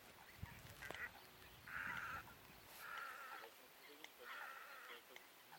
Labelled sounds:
Little Egret (Egretta garzetta)
- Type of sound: alarm call, flight call
- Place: Camargue Natural Regional Park (near Arles), Bouches-du-Rhône, Provence-Alpes-Côte d'Azur, France
- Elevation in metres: 0
- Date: 2019-04-07 12:00